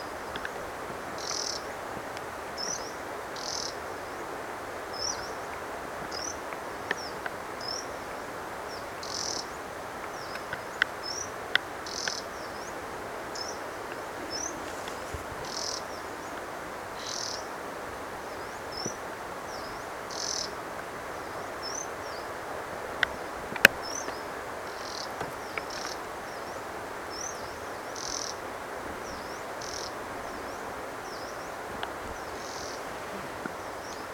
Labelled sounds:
Taiga Flycatcher (Ficedula albicilla)
- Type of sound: alarm call